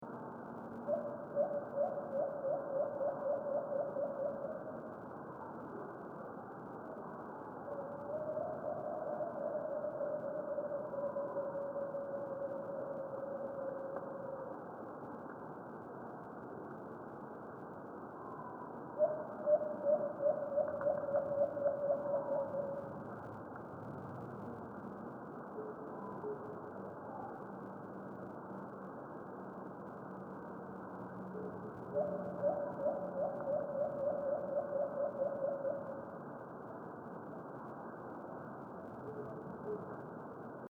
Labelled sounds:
White-eared Brown Dove (Phapitreron leucotis)
- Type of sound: call, song
- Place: Los Banos (near Los Baños), Laguna, Calabarzon, Philippines
- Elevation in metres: 380
- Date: 2018-02-18 13:00